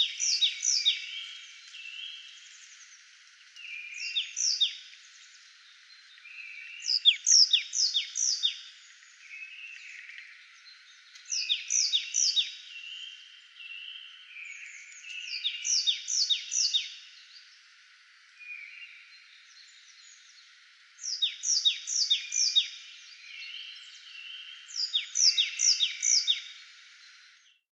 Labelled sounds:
Marsh Tit (Poecile palustris)
- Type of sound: song